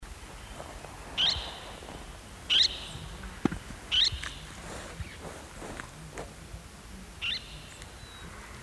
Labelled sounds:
Barred Parakeet (Bolborhynchus lineola)
- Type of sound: flight call
- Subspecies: tigrinus
- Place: Magdalena: San Lorenzo ridge, Sierra Nevada de Santa Marta, Colombia
- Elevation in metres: 2150
- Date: 2007-02-09 10:32
- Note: Humid forest. Krabbe (2008) cut 2. Tape reference: B 70